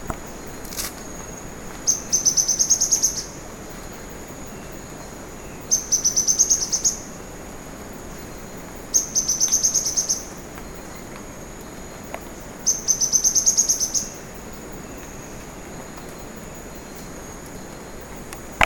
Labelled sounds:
Plain Xenops (Xenops minutus)
- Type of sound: song
- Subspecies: guayae
- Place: Pichincha: Mashpi Shungo Reserve 500 m NNW Mashpi Artisanal Chocolate Farm, Ecuador
- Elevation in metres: 650
- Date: 2016-01-05 13:30